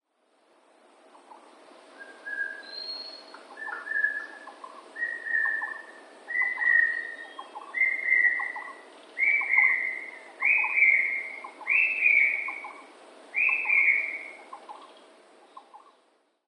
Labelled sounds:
Dark Hawk-Cuckoo (Hierococcyx bocki)
- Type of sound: call
- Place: Fraser's Hill (Bishop Trail), Pahang, Malaysia
- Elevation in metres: 1300
- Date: 2024-02-29 09:30